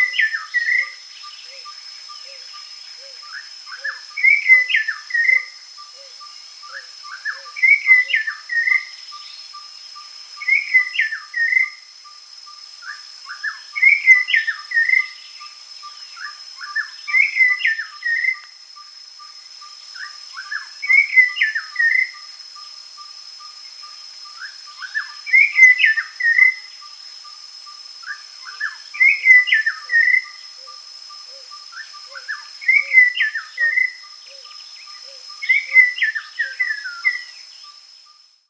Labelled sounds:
Chorister Robin-Chat (Cossypha dichroa)
- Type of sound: song